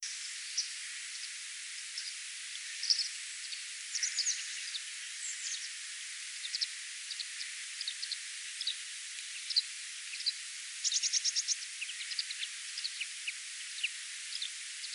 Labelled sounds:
White Wagtail (Motacilla alba)
- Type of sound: song
- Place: Augsburg, Siebentischwald, east Siebenbrunner Quellflur, Germany
- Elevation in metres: 500
- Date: 2014-11-01 08:30
- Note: in mixed forest -- at the end Fringilla coelebs